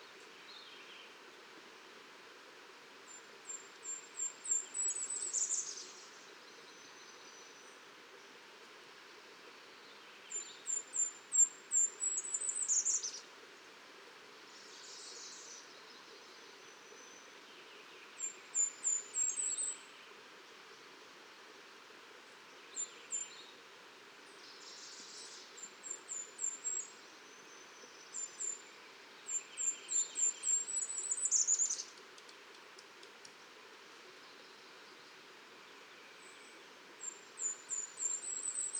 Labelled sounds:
Golden-crowned Kinglet (Regulus satrapa)
- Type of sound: song